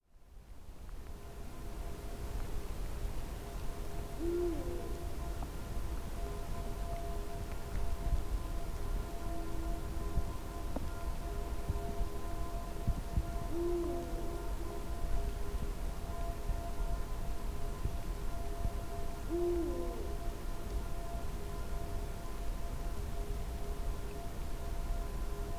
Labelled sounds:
Eurasian Eagle-Owl (Bubo bubo)
- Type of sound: song
- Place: Naturpark Stromberg-Heuchelberg, Baden-Württemberg, Germany
- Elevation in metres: 400
- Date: 2017-11-28 17:06
- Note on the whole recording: Walking distance to XC394960 about 20 min., same bird? Cut out some handling noise, shortened interval between 2. and 3. strophe. Sunset 16:32. Not exact location due to conservation